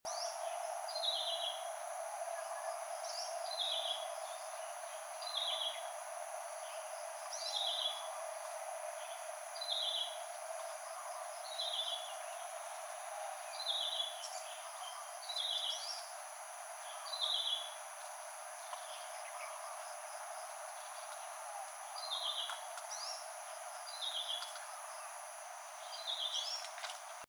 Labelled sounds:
Yellow-bellied Prinia (Prinia flaviventris)
- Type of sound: song
- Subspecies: rafflesi
- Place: Port Dickson, Howes, Malaysia
- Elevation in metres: 50
- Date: 2012-09-10 07:05